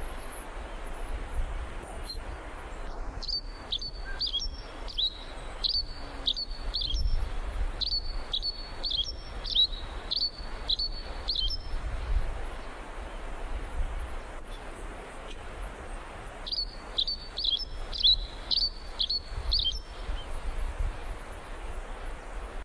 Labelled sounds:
Patagonian Sierra Finch (Phrygilus patagonicus)
- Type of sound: song